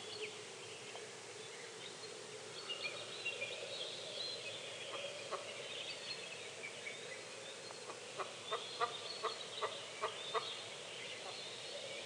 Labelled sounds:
Western Capercaillie (Tetrao urogallus)
- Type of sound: call